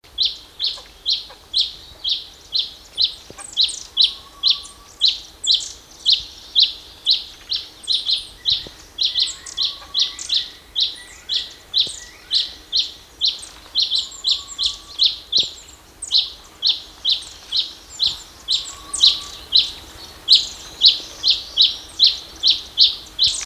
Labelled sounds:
Rufous-fronted Bushtit (Aegithalos iouschistos)
- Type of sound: call
- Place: Vardsey Rhododendrum Sanctuary, Sikkim, India
- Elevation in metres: 2800
- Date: 2009-05-22